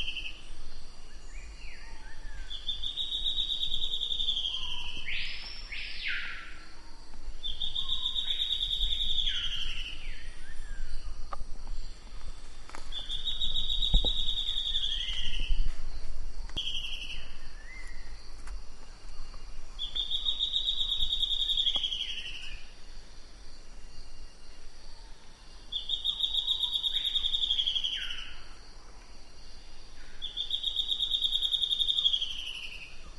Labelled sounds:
Rufous-faced Antbird (Myrmelastes rufifacies)
- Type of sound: song